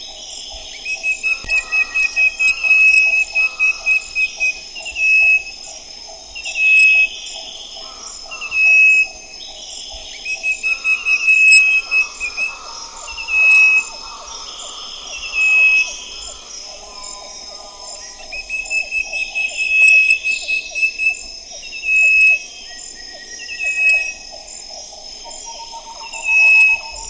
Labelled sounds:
Striped Wren-Babbler (Kenopia striata)
- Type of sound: call, song
- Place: Borneo Rainforest Lodge, Danum Valley, Sabah, Borneo, Malaysia
- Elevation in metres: 170
- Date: 2015-09-02 10:30